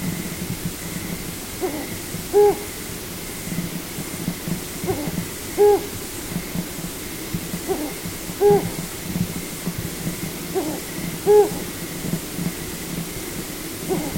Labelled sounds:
Flammulated Owl (Psiloscops flammeolus)
- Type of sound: call